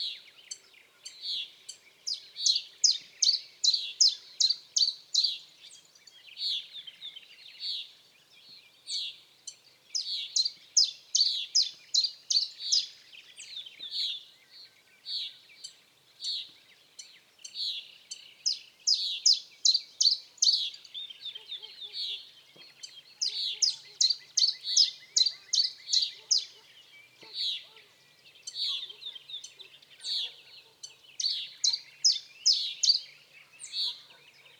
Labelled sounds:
Common Chiffchaff (Phylloscopus collybita)
- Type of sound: song